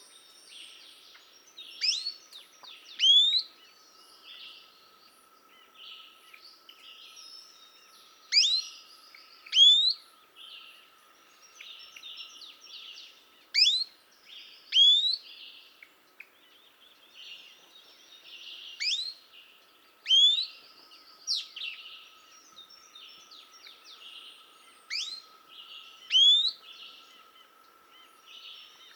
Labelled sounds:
Ochre-cheeked Spinetail (Synallaxis scutata)
- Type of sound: song